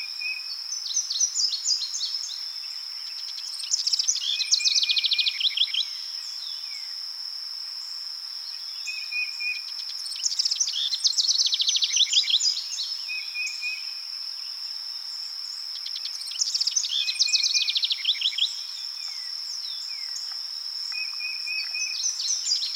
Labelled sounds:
House Wren (Troglodytes aedon)
- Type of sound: song